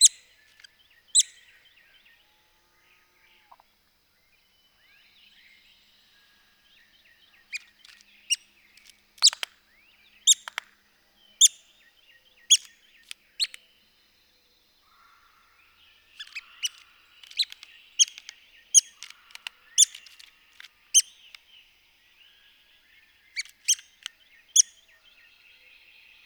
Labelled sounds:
Red-cockaded Woodpecker (Leuconotopicus borealis)